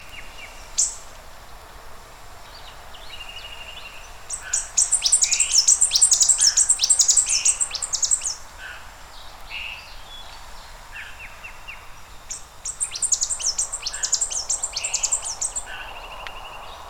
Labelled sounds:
Cinnamon-tailed Sparrow (Peucaea sumichrasti)
- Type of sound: song
- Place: Tehuantepec, Oaxaca, Mexico
- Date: 2001-03-16 07:00
- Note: ID certainty 100%. (Archiv. tape 123 side A track 33 seq. A)